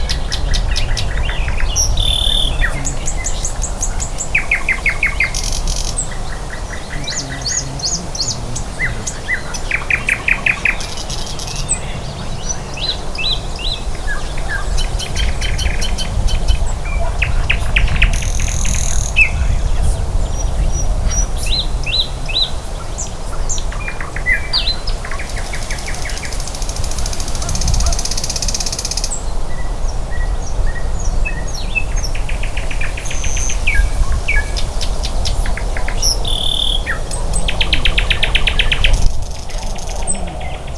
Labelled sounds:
Thrush Nightingale (Luscinia luscinia)
- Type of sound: song